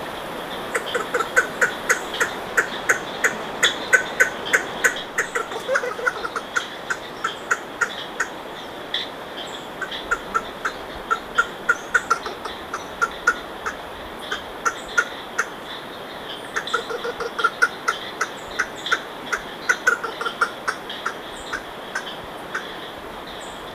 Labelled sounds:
Andean Motmot (Momotus aequatorialis)
- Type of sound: display?